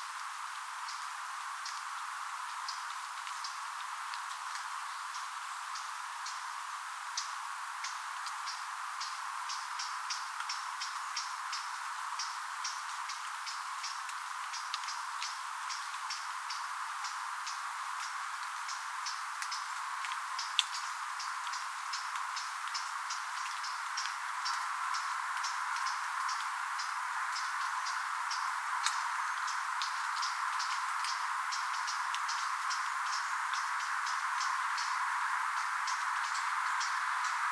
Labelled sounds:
Eurasian Blackcap (Sylvia atricapilla)
- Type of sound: alarm call